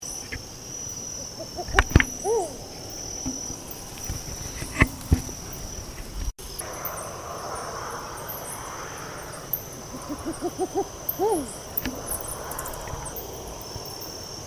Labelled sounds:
Black-banded Owl (Strix huhula)
- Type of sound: song
- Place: Goiânia, Goiás, Brazil
- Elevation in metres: 800
- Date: 2019-05-11 11:30
- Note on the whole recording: Terceiro registro na área do parque desde 2008 - Acionava o playback na procura do caburé-acanelado Aegolius harrisii e também a coruja-do-mato , Strix virgata - Proximo a rodovia BR 060 - divisa dos municípios de Goiânia com Goianápolis - Posto Fiscal da Policia Rod. Federal